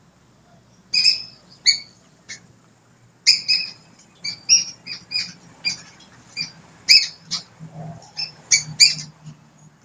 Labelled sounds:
Jungle Babbler (Argya striata)
- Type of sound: call
- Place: Islamabad, Islamabad District, Islamabad Capital Territory, Pakistan
- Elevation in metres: 550
- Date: 2013-07-16 16:30
- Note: recording shortened